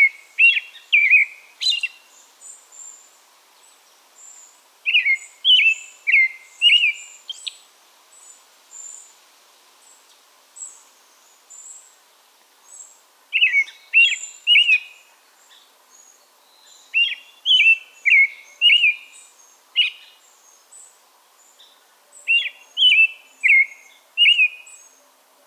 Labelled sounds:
American Robin (Turdus migratorius)